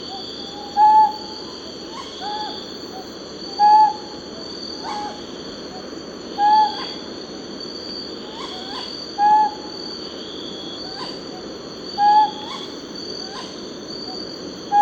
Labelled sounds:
Ryukyu Scops Owl (Otus elegans)
- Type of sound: call, duet
- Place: Orchid Island, Taiwan
- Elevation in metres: 60
- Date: 2020-04-21 19:30